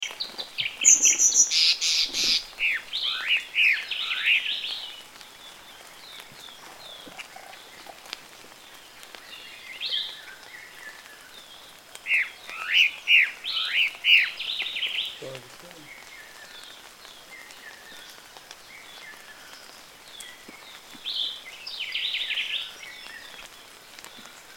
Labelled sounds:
Southern Black Tit (Melaniparus niger)
- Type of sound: song
- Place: Marutswa Forest, Bulwer, KwaZulu-Natal, South Africa
- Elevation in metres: 1500
- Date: 2018-12-26 06:22